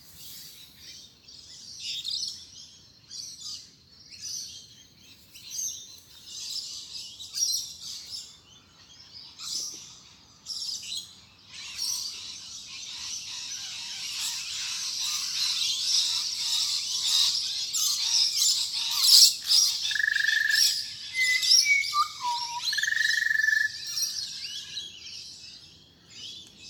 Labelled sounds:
Pied Butcherbird (Cracticus nigrogularis)
- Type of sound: song